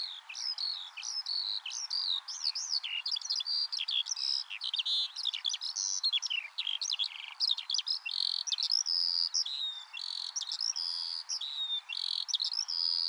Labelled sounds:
Eurasian Skylark (Alauda arvensis)
- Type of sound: song